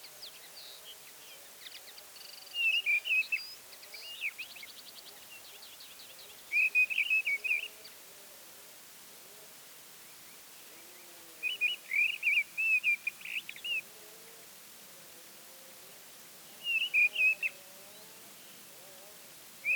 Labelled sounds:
Mistle Thrush (Turdus viscivorus)